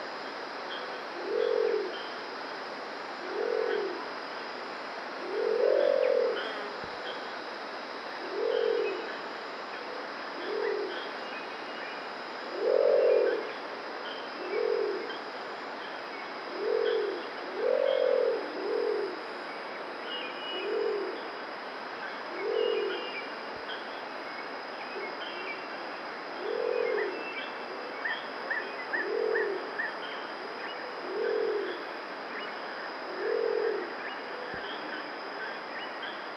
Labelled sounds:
Red-knobbed Imperial Pigeon (Ducula rubricera)
- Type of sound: call